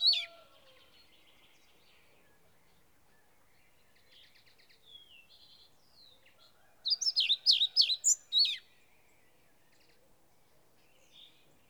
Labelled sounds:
European Pied Flycatcher (Ficedula hypoleuca)
- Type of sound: song